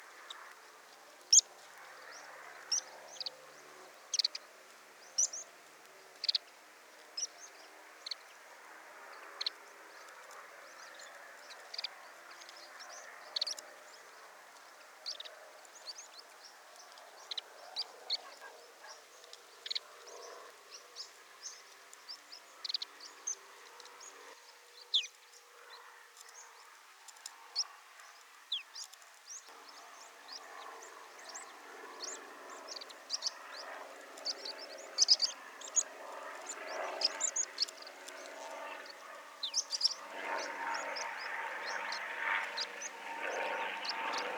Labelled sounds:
Lapland Longspur (Calcarius lapponicus)
- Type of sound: call, flight call
- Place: Marck, Pas-de-Calais, Hauts-de-France, France
- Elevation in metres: 0
- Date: 2020-10-03 14:00